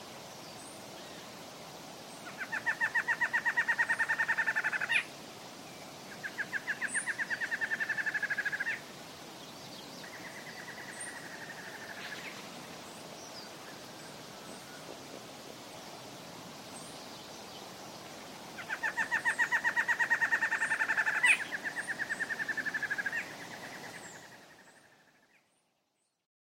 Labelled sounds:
Barred Antshrike (Thamnophilus doliatus)
- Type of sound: song